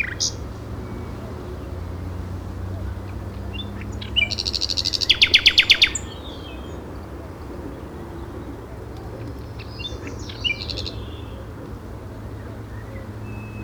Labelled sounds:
Common Nightingale (Luscinia megarhynchos)
- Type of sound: song